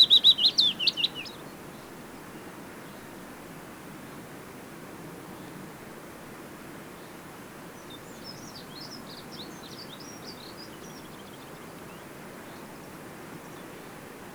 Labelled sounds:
Willow Warbler (Phylloscopus trochilus)
- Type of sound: song